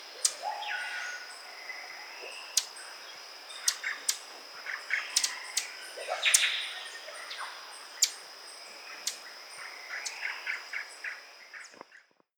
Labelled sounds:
Grey-breasted Sabrewing (Campylopterus largipennis)
- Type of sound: flight call
- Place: Reserva Natural La Isla Escondida, Orito, Putumayo, Colombia
- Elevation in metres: 850
- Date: 2020-12-18 13:00
- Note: calls of a ind visiting feeder